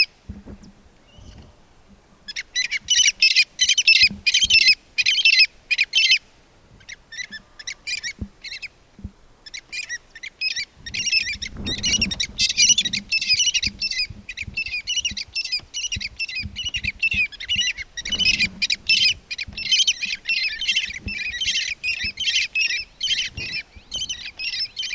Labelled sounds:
Orange River Francolin (Scleroptila gutturalis)
- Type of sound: call